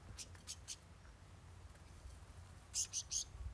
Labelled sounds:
Rosy Starling (Pastor roseus)
- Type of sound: call
- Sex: male
- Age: adult
- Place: Papil, Shetland Islands, Scotland, United Kingdom
- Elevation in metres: 0
- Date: 2023-08-29 14:00
- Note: Calls from vagrant male defending feeding area (including supplied oranges) from Starlings and other local birds